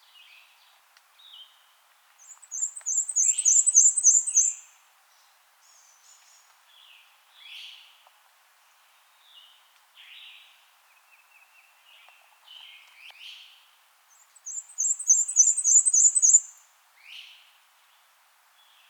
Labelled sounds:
Black-and-white Warbler (Mniotilta varia)
- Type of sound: song